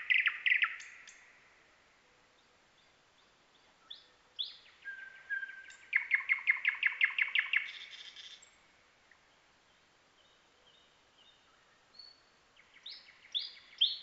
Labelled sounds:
Thrush Nightingale (Luscinia luscinia)
- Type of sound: song